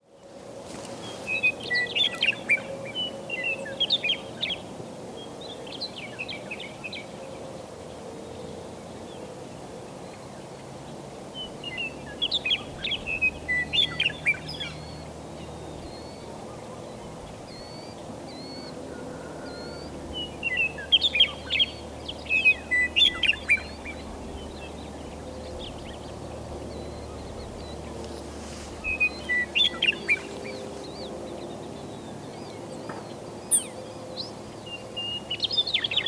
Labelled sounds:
Western Meadowlark (Sturnella neglecta)
- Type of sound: song
- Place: Mesilla Valley Bosque State Park, Doña Ana Cty, New Mexico, United States
- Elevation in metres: 1200
- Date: 2018-10-14 7:30
- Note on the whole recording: natural vocalization of two individuals